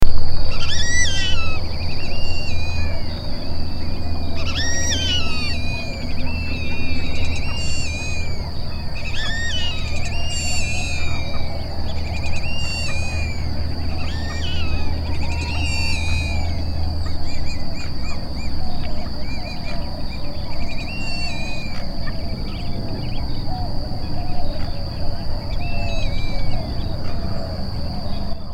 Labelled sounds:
West Indian Whistling Duck (Dendrocygna arborea)
- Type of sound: call
- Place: Laguna Cartagena WR, Lajas, Puerto Rico
- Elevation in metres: 10
- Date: 2014-03-10 07:48
- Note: Flushed birds looking for new roost spot. About 25 birds in vicinity. Signal amplified ~10dB. Habitat is wetland reserve amid dry tropical forest/agricultural area